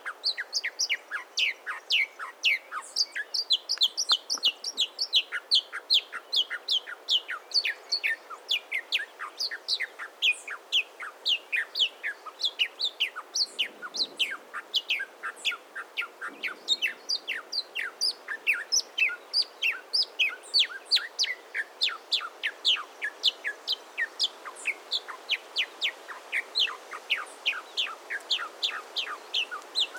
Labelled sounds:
Bahama Mockingbird (Mimus gundlachii)
- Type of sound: song